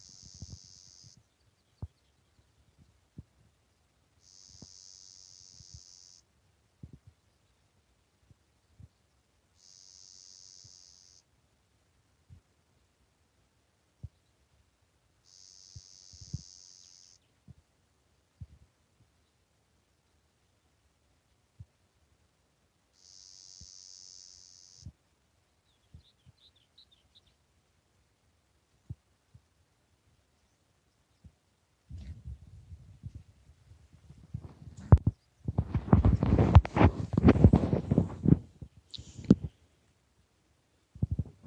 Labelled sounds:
Chinese Bush Warbler (Locustella tacsanowskia)
- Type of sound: call